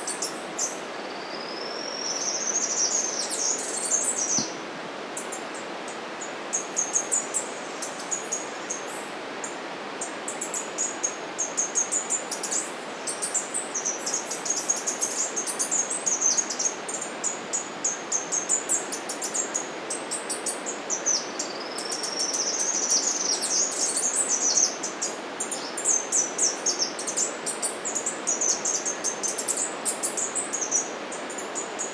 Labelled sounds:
Three-striped Warbler (Basileuterus tristriatus)